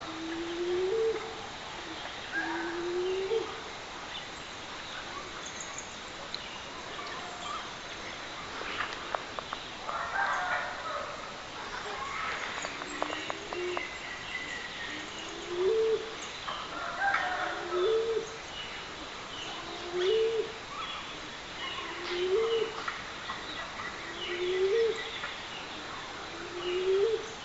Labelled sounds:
Malagasy Turtle Dove (Nesoenas picturatus)
- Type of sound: song
- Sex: male
- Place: Ranomafana National Park (near Anjamba), Fianarantsoa II, Fianarantsoa, Madagascar
- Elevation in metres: 1100
- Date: 2013-01-11 07:30